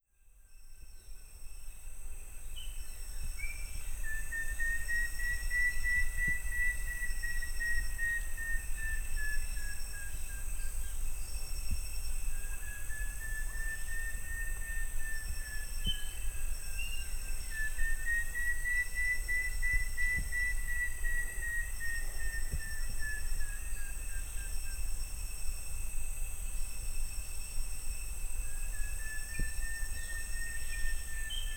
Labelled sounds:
Chocolate-backed Kingfisher (Halcyon badia)
- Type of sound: call
- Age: adult
- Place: Atewa Range Forest Reserve, Eastern Region, Ghana
- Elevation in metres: 340
- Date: 2023-08-20 11:00
- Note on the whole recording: One of two birds, calling back after playback, high in canopy on major branch. Seen. Two cuts, taken several minutes apart of same birds. Same bird as featured at XC843149